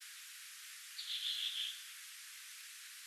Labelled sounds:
Great Spotted Woodpecker (Dendrocopos major)
- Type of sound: call
- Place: Stadtwald Augsburg, WEST OF LANGES GERÄUMT, Germany
- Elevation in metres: 500
- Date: 2015-07-13 16:30
- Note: in mixed forest -- 'sound was trapped'